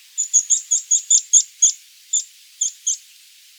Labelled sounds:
Meadow Pipit (Anthus pratensis)
- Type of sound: alarm call
- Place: Località Poderone, Magliano in Toscana, Grosseto, Italy
- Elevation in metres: 70
- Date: 2005-01-01 16:00
- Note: Calls from a flushed bird